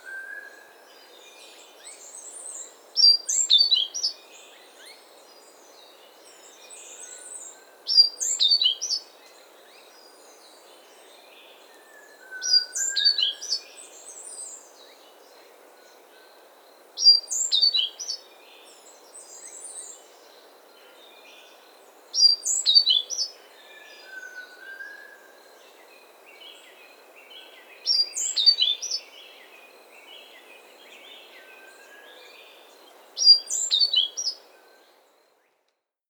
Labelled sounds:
Orange-billed Nightingale-Thrush (Catharus aurantiirostris)
- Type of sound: song